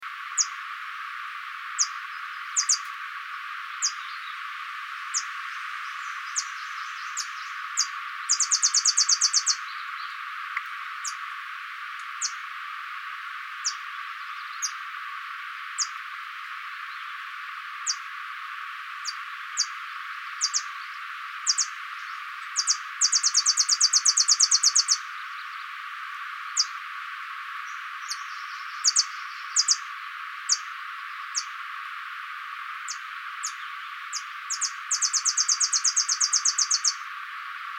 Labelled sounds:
Sichuan Leaf Warbler (Phylloscopus forresti)
- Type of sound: call
- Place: c1.7km SE of Rilong, Sichuan, China
- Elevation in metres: 3450
- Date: 2012-06-01 15:00
- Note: probably the same bird as XC111053